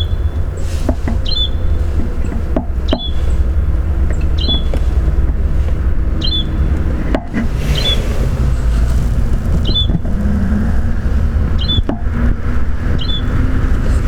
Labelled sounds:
Northern Mockingbird (Mimus polyglottos)
- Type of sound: song